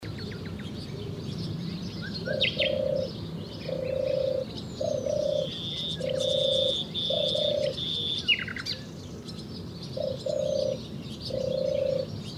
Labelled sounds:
European Turtle Dove (Streptopelia turtur)
- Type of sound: song
- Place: Alfés, el Segrià, Catalunya, Spain
- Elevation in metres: 220
- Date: 2023-06-04 16:00